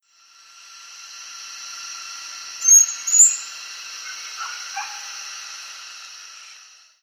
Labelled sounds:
Olive-backed Flowerpecker (Prionochilus olivaceus)
- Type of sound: song
- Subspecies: parsonsi
- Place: Luzon (near Santa Maria), Laguna, Calabarzon, Philippines
- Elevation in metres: 650
- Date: 2019-06-16 10:30